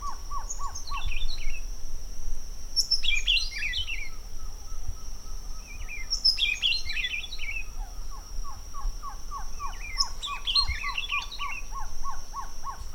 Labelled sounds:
Buff-throated Saltator (Saltator maximus)
- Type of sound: song
- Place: Cláudia, State of Mato Grosso, Brazil
- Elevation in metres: 340
- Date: 2021-10-08 10:00